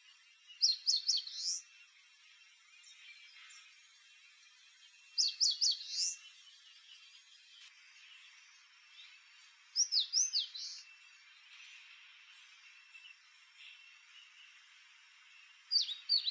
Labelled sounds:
Eastern Crowned Warbler (Phylloscopus coronatus)
- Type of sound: song